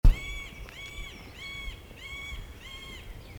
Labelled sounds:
Middle Spotted Woodpecker (Dendrocoptes medius)
- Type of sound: song
- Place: Lörrach (near Rheinfelden (Baden)), Freiburg, Baden-Württemberg, Germany
- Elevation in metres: 440
- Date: 2021-02-21 08:18